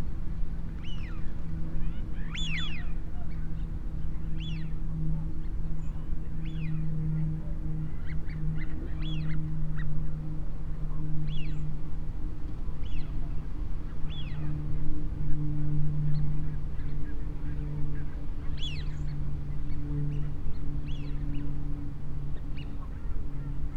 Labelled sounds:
Eurasian Wigeon (Mareca penelope)